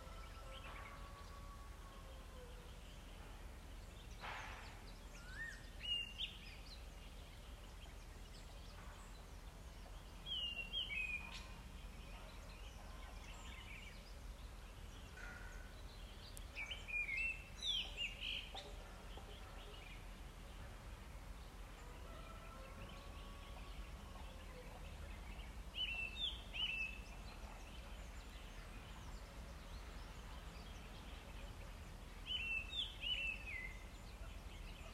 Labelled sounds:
Grey-winged Blackbird (Turdus boulboul)